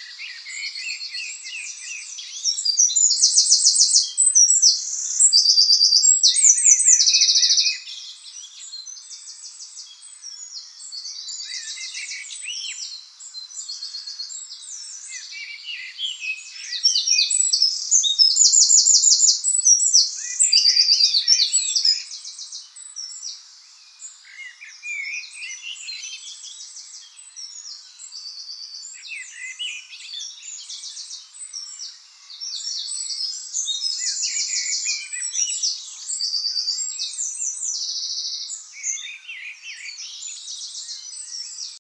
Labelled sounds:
Eurasian Wren (Troglodytes troglodytes)
- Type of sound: song